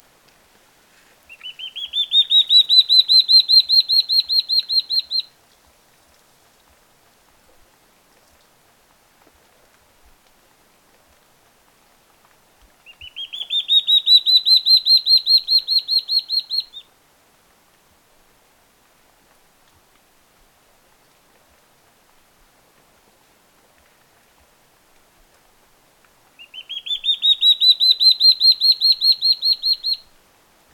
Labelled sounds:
Crescent-faced Antpitta (Grallaricula lineifrons)
- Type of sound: song
- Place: Loja: Acanamá, Ecuador
- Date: 2010-12-31